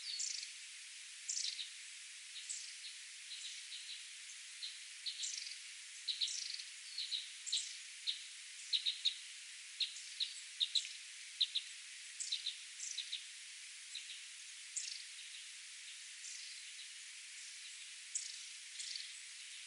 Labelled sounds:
Long-tailed Tit (Aegithalos caudatus)